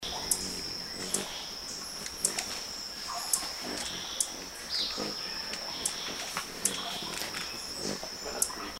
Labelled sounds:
White-necked Jacobin (Florisuga mellivora)
- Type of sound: call
- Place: Rancho Naturalista, Costa Rica
- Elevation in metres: 950
- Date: 2014-01-09 06:30